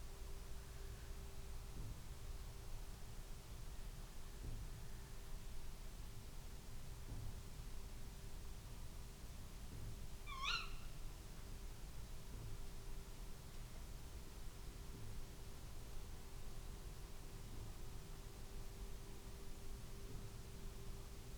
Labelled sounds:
Tawny Owl (Strix aluco)
- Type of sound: call